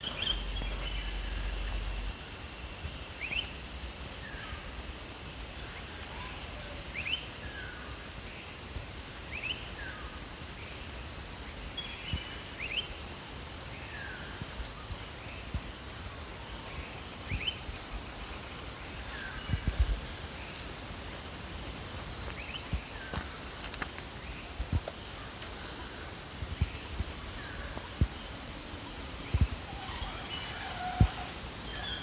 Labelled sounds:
Yellow-browed Bulbul (Acritillas indica)
- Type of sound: call, flight call
- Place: Coimbatore, Tamil Nadu, India
- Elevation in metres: 750
- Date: 2019-07-27 18:30
- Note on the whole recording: Two birds vocalizing in a bamboo thicket (Yu Yureka2/RecForge II/Ocenaudio)